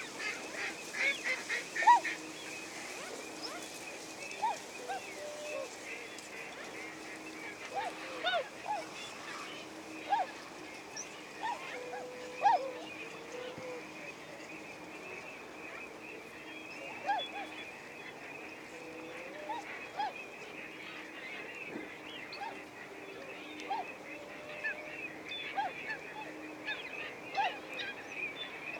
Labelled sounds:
Tundra Swan (Cygnus columbianus)
- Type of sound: call